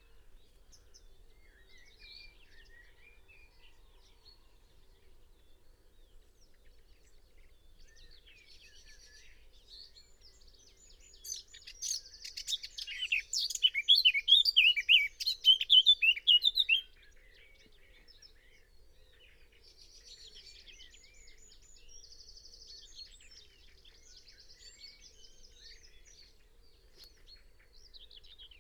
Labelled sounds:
Eurasian Blackcap (Sylvia atricapilla)
- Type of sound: song